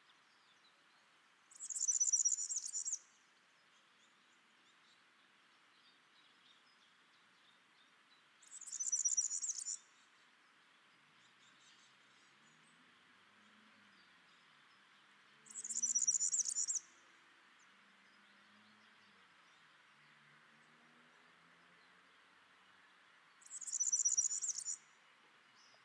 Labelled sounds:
European Serin (Serinus serinus)
- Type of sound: song